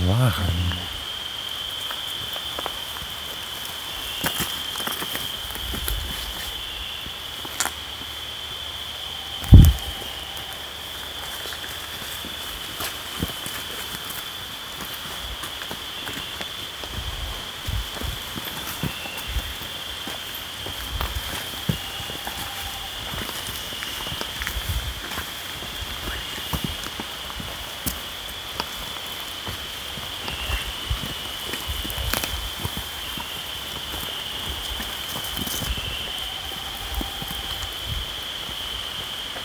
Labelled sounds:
Santa Marta Screech Owl (Megascops gilesi)
- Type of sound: song